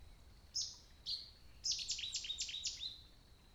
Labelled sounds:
Cetti's Warbler (Cettia cetti)
- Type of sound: song
- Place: Santiago (near Tavira), Tavira, Faro, Portugal
- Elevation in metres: 10
- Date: 2019-02-07 17:05